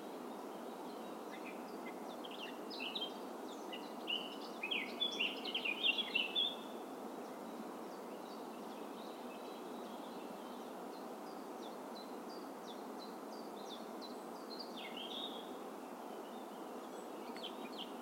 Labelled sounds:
Eurasian Blackcap (Sylvia atricapilla)
- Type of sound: song